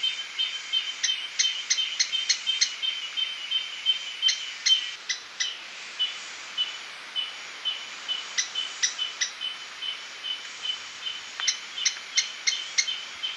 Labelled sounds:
Helmeted Pygmy Tyrant (Lophotriccus galeatus)
- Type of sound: call